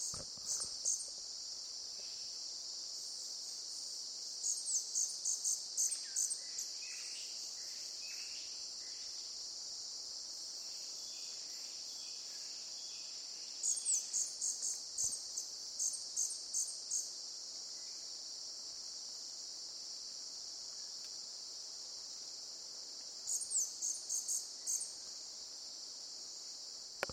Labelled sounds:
Rufous-tailed Hummingbird (Amazilia tzacatl)
- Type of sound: song
- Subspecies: handleyi
- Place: Isla Escudo de Veraguas, Panama
- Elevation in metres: 20
- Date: 2012-05-23 06:00